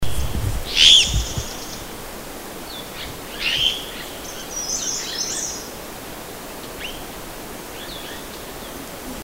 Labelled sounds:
Slaty-headed Parakeet (Psittacula himalayana)
- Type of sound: call
- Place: Sattal, Uttarakhand, India
- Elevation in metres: 1300
- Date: 2011-03-01
- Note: Several birds in the canopy next to a small lake